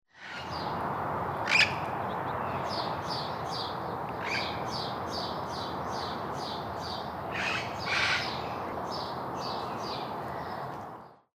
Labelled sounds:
Red-crowned Amazon (Amazona viridigenalis)
- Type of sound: flight call
- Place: Eagle Rock neighborhood, Los Angeles, Los Angeles County, California, United States
- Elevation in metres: 180
- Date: 2015-05-02 07:06